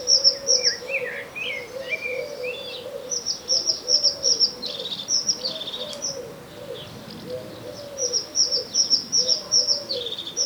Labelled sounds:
European Crested Tit (Lophophanes cristatus)
- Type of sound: song